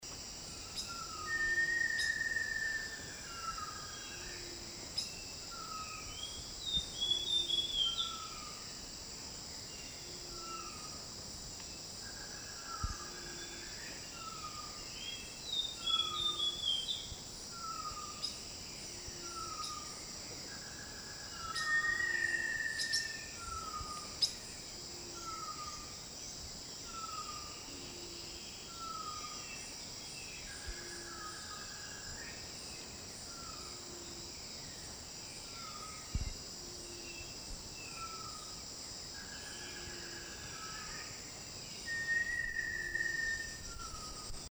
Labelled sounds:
Little Tinamou (Crypturellus soui)
- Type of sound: song
- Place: 30km SE San Lorenzo, Esmeraldas, Ecuador
- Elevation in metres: 120
- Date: 1997-07-27 06:20
- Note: Natural song from unseen bird in understory